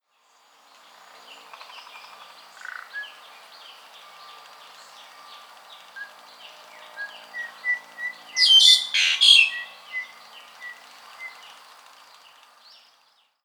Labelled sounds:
Black-collared Starling (Gracupica nigricollis)
- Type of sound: call, duet, song
- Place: Thai Samakkhi Village, Amphoe Wang Nam Khiao, Chang Wat Nakhon Ratchasima, Thailand
- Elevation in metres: 440
- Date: 2020-10-06 10:09
- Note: Two birds duet and emerge from canopy